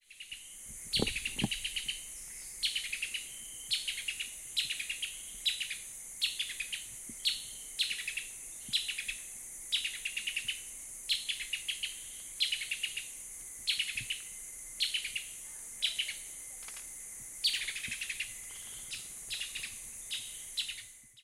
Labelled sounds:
Black-throated Shrike-Tanager (Lanio aurantius)
- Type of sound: call
- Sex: male
- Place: Tikal, Peten, Guatemala
- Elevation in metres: 300
- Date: 2018-07-30 11:00
- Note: Calling whilst on edge of mixed feeding flock. Seen well